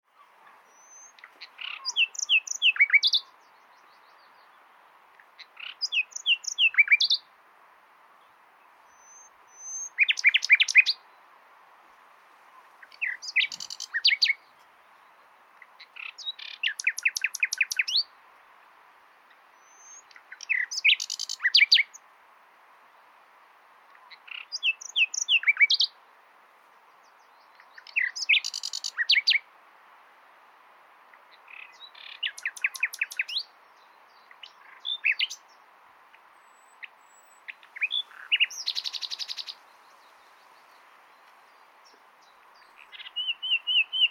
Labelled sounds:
Common Nightingale (Luscinia megarhynchos)
- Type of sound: song
- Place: Katwijk aan Zee, Katwijk, Zuid-Holland, Netherlands
- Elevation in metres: 10
- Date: 2020-05-01 15:00